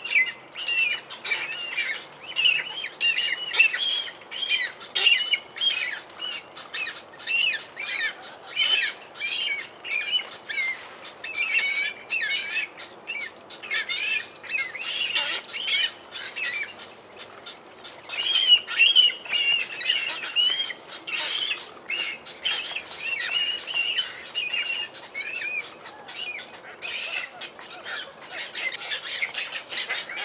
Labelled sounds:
Western Cattle Egret (Bubulcus ibis)
- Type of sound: begging call